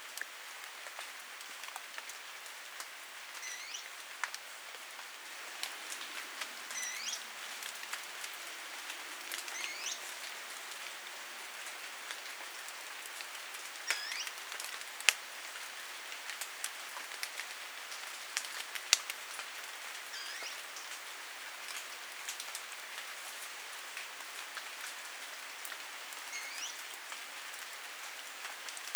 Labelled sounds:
Jet Manakin (Chloropipo unicolor)
- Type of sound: song